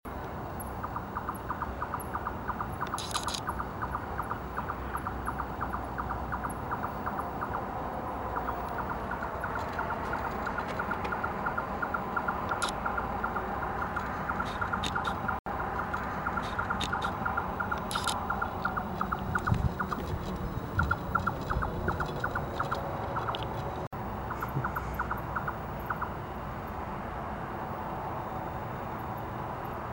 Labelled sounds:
Red-necked Nightjar (Caprimulgus ruficollis)
- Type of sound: song
- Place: Camp de Túria (near Bétera), Valencia, Comunidad Valenciana, Spain
- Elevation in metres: 130
- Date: 2019-05-18 22:00
- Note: Se escucha a veces obturador de la cámara y un avión de fondo